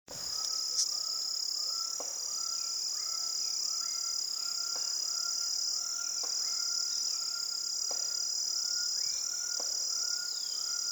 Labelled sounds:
Laughing Falcon (Herpetotheres cachinnans)
- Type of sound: call
- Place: Parque Arqueológico Rio Amarillo, Santa Rita de Copán, Honduras
- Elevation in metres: 730
- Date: 2015-02-21 10:00
- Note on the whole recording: Two individuals heard on the recording. The recording starts with a distant individual calling, the second one starts vocalizaing at 0:40